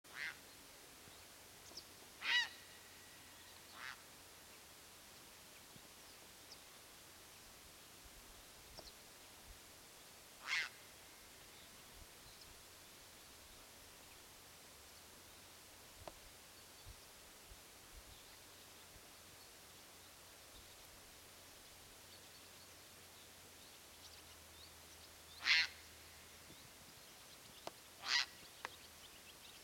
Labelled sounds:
Grey Heron (Ardea cinerea)
- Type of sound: flight call
- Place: Tarvastu Parish, Viljandi County, Estonia
- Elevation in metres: 40
- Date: 2014-08-31 07:00
- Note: 2 birds flying over